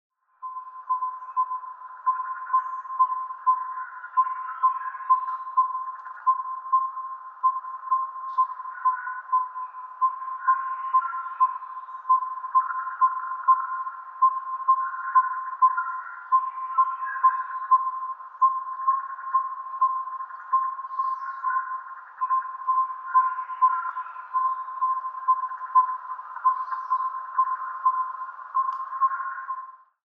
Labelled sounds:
Yellow-rumped Tinkerbird (Pogoniulus bilineatus)